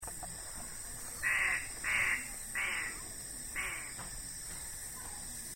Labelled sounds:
Slender-billed Crow (Corvus enca)
- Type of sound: call
- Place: Kawalu Village, Indonesia
- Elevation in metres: 20
- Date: 2011-06-25 08:10
- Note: in village gardens. This may be a flight call?